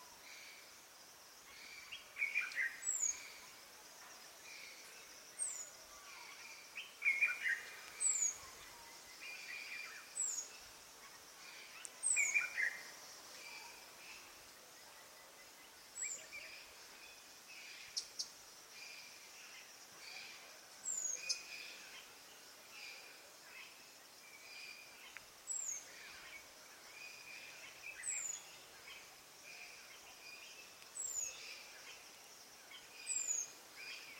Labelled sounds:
Spotted Flycatcher (Muscicapa striata)
- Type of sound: song